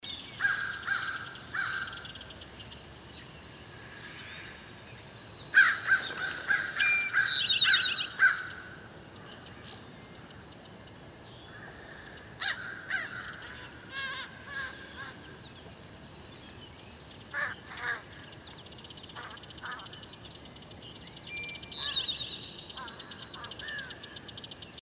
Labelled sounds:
American Crow (Corvus brachyrhynchos)
- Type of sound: call
- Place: Bald Mountain Park, North RA, Oakland County, MI, United States
- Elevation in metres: 280
- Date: 2016-07-08 09:00
- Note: Editing: None. Equipment: Olympus WS-822 digital recorder with Wildtronics Mono amplified parabolic microphone